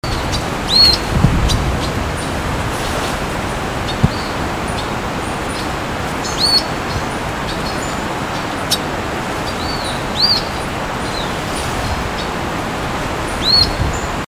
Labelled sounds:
Drab Water Tyrant (Ochthornis littoralis)
- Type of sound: song
- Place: Arapahu, Muskita krikri, Suriname
- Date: 2005-06-03